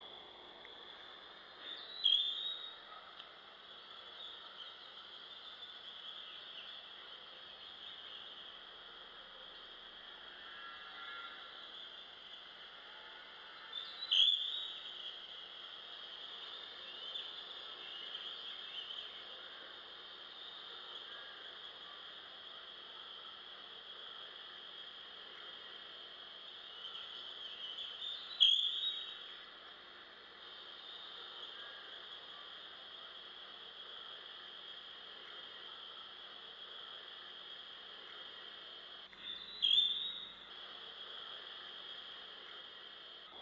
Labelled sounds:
Siberian Thrush (Geokichla sibirica)
- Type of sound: song
- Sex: male
- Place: Volzhsky District, Samarskaya oblast, Russian Federation
- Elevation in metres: 170
- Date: 2010-05-08 08:00
- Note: Bird apparently accidentally arrived in spring migration is far to the west of the main nesting sites